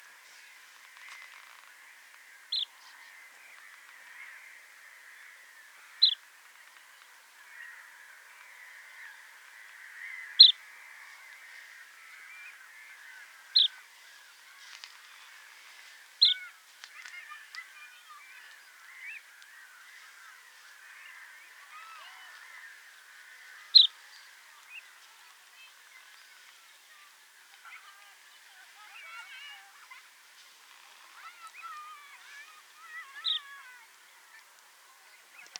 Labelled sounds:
Kentish Plover (Charadrius alexandrinus)
- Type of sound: begging call, call
- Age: juvenile
- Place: Dragey-Ronthon, Manche, Normandy, France
- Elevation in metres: 10
- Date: 2019-08-24 22:00